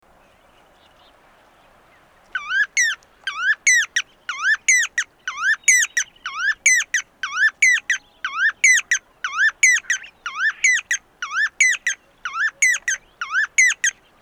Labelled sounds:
D'Arnaud's Barbet (Trachyphonus darnaudii)
- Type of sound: song
- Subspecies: boehmi
- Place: Soda Plain, Ethiopia
- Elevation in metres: 1500
- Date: 2015-01-06 08:00
- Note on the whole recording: song from a single bird moving high through a fairly tall tree in open, well grazed savanna, in response to playback